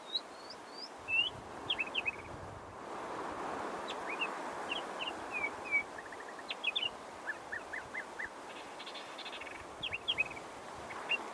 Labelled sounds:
Chestnut-vented Warbler (Curruca subcoerulea)
- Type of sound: song